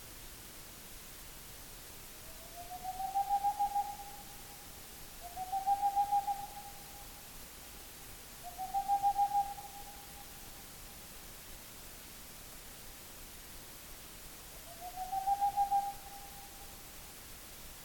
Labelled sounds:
Boreal Owl (Aegolius funereus)
- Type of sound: song